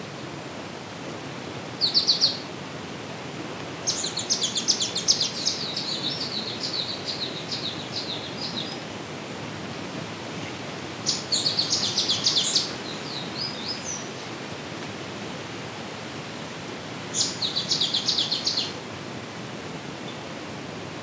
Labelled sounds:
Streak-capped Antwren (Terenura maculata)
- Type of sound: song
- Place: PETP Jacarandá, Teresópolis, State of Rio de Janeiro, Brazil
- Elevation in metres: 1000
- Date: 2021-08-09 09:15